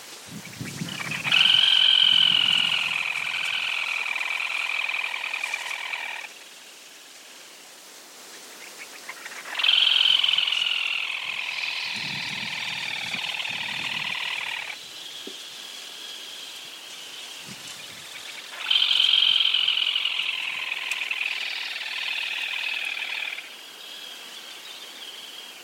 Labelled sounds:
Rufous-sided Crake (Laterallus melanophaius)
- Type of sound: song
- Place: Tapejara, Paraná, Brazil
- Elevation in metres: 440
- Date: 2020-06-11 11:30